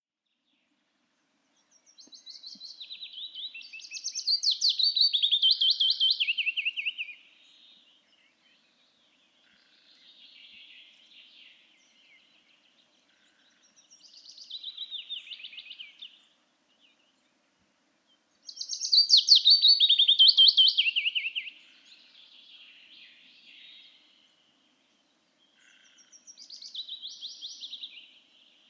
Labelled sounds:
Willow Warbler (Phylloscopus trochilus)
- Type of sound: song
- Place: Gransjön, Vilhelmina Municipality, Västerbotten County, Sweden
- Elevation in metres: 550
- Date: 2022-06-08 05:00